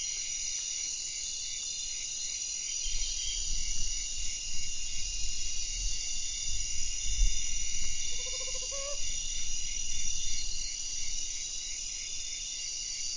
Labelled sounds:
Tropical Screech Owl (Megascops choliba)
- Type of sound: song